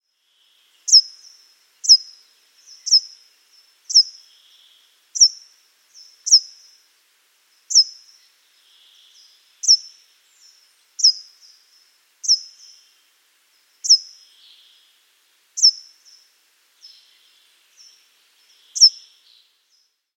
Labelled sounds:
Brambling (Fringilla montifringilla)
- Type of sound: call
- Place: Staupshaugen, Levanger, Nord-Trøndelag, Norway
- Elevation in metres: 20
- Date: 2017-05-09 08:00